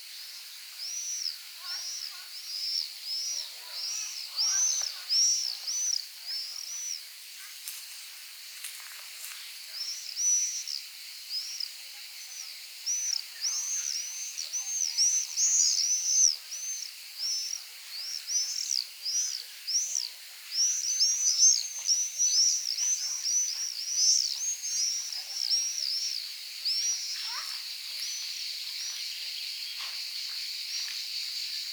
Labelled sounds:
Common Swift (Apus apus)
- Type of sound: flight call
- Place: Hyères, Var, Provence-Alpes-Côte d'Azur, France
- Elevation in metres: 0
- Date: 2017-06-18 20:00
- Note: And perhaps some Pallid